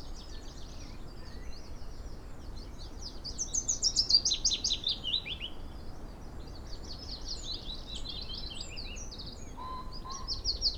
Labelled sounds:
Willow Warbler (Phylloscopus trochilus)
- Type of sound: song